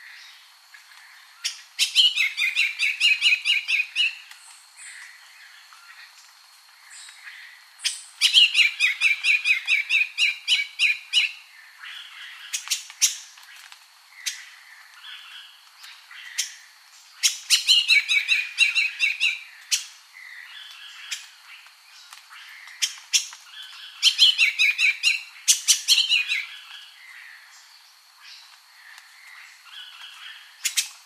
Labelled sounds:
Red-crowned Ant Tanager (Habia rubica)
- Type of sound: song
- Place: Reserva Ecológica de Guapi Açu (REGUA), RJ, Brazil
- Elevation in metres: 30
- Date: 2015-09-06 08:00